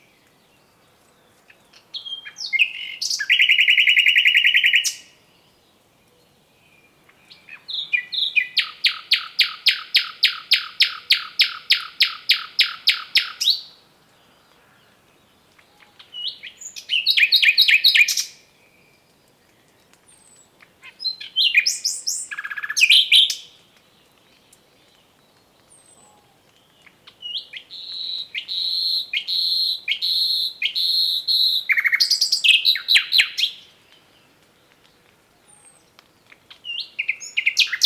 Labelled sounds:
Common Nightingale (Luscinia megarhynchos)
- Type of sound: song